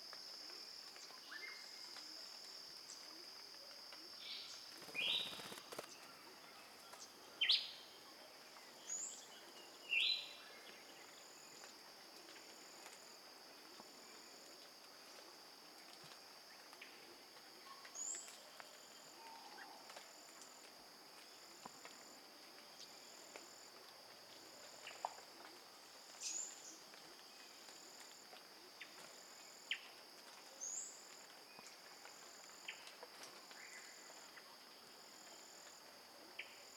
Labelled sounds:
Hooded Pitohui (Pitohui dichrous)